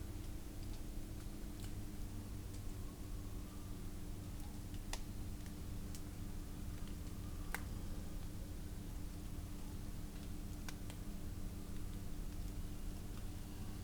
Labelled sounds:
Tawny Owl (Strix aluco)
- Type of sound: call